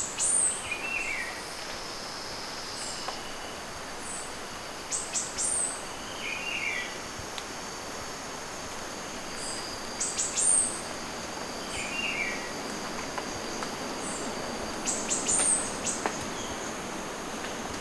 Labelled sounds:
Black-and-gold Tanager (Bangsia melanochlamys)
- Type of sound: song